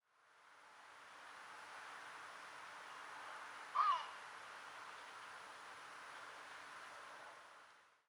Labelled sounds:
Eurasian Bittern (Botaurus stellaris)
- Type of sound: nocturnal flight call
- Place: Bodegraven, Bodegraven-Reeuwijk, Zuid-Holland, Netherlands
- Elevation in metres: 0
- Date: 2019-09-16 0:30